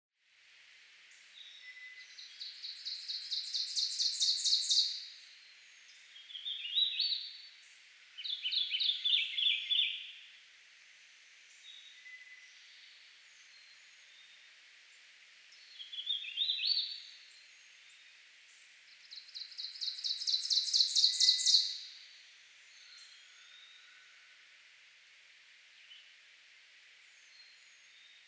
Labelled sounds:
Ovenbird (Seiurus aurocapilla)
- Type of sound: song
- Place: Mammoth Cave National Park, Kentucky, United States
- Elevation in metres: 240
- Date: 2013-05-23 12:59